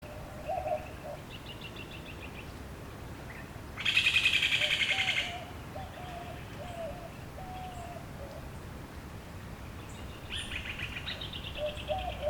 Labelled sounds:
Hispaniolan Woodpecker (Melanerpes striatus)
- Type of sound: call, song
- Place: Puerto Plata, Dominican Republic
- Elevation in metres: 60
- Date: 2015-01-24 10:30